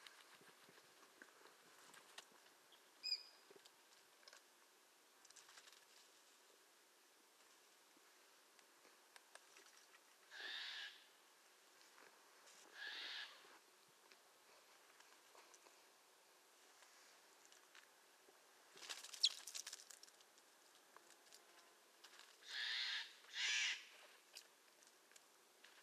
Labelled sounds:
Sharp-shinned Hawk (Accipiter striatus)
- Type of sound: call